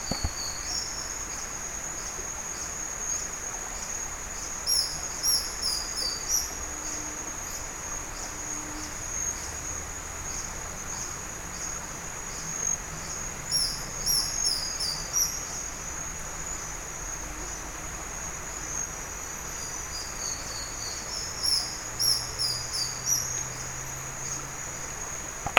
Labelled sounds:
Esmeraldas Antbird (Sipia nigricauda)
- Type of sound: song
- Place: El Oro: upper Buenaventura reserve, Ecuador
- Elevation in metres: 900
- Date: 2017-04-03 08:30